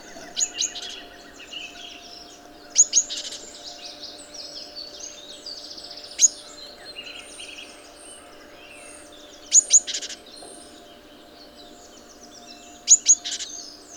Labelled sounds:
Great Tit (Parus major)
- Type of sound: song
- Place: Mauges-sur-Loire, Maine-et-Loire, Pays de la Loire, France
- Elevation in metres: 60
- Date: 2019-02-18 10:00